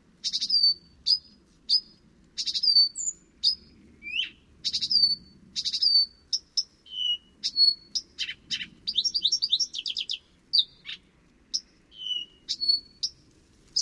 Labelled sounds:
Blyth's Reed Warbler (Acrocephalus dumetorum)
- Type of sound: song